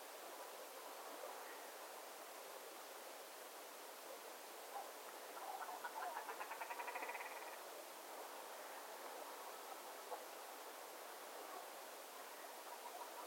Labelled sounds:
Willow Ptarmigan (Lagopus lagopus)
- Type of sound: song